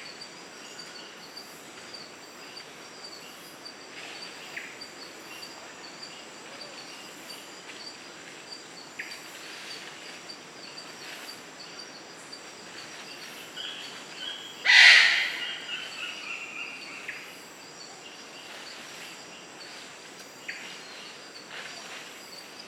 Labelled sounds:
Eclectus Parrot (Eclectus roratus)
- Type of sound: call